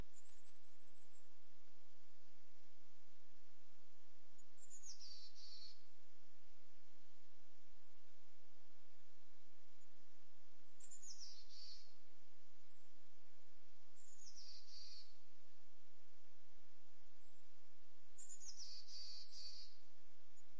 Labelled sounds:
Boreal Chickadee (Poecile hudsonicus)
- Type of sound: alarm call, call
- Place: Division No. 10, Subd. C (near Happy Valley-Goose Bay), Division No. 10, Newfoundland and Labrador, Canada
- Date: 2017-06-13 04:00